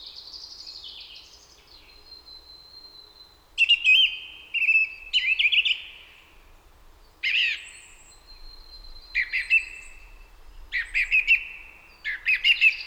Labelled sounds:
Song Thrush (Turdus philomelos)
- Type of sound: song